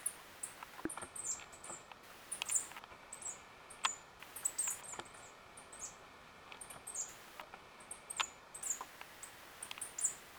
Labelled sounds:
Black-cheeked Warbler (Basileuterus melanogenys)
- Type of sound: call
- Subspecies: bensoni
- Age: adult, uncertain
- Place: Olá District, Coclé Province, Panama
- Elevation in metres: 1600
- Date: 2018-10-04 09:30